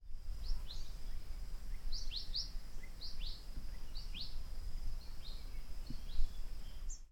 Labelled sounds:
Scarlet Minivet (Pericrocotus speciosus)
- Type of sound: call
- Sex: male
- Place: Doi Ang Khang, North Western Thailand, Thailand
- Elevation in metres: 1400
- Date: 2023-12-08 14:30